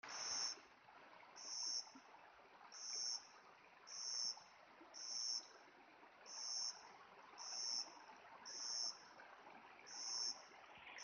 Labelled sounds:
Baikal Bush Warbler (Locustella davidi)
- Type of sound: call, song
- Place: Baishan Shi, Jilin Sheng, China
- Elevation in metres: 1700
- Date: 2015-07-16 00:30
- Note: Unusual bird sings at night, and its song is regular